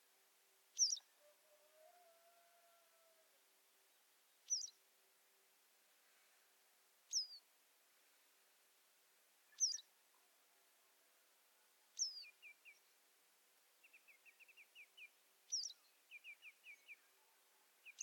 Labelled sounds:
Western Yellow Wagtail (Motacilla flava)
- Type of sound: alarm call
- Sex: male
- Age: adult
- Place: Molozew Dune Reserve, Gmina Jabłonna Lacka (near Mołożew-Wieś), Sokołów County, Masovian Voivodeship, Poland
- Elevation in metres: 110
- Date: 2023-07-21 05:30
- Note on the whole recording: river Bug bank